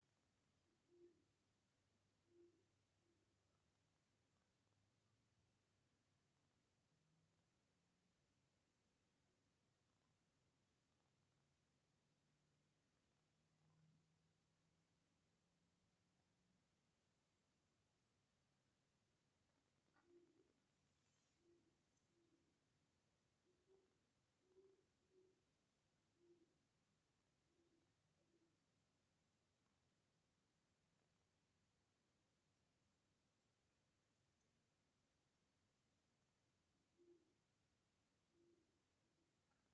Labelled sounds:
Great Horned Owl (Bubo virginianus)
- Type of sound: duet
- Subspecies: pacificus
- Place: Macmillan Ranch, Sand Canyon, Santa Clarita, Los Angeles County, California, United States
- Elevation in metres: 529
- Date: 2021-02-10 01:14